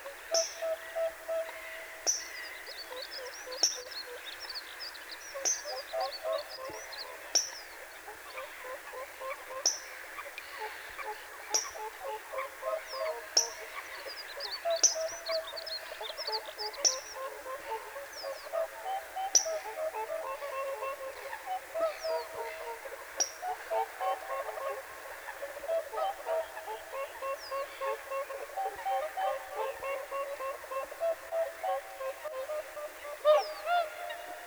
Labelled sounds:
Whooper Swan (Cygnus cygnus)
- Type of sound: song